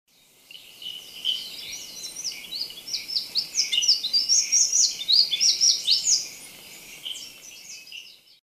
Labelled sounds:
Spectacled Whitestart (Myioborus melanocephalus)
- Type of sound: song
- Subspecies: ruficoronatus
- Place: Esmeraldas: Cayapachupa, Cordillera de Toisán, Cotacachi-Cayapas Ecological Reserve, Ecuador
- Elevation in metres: 2900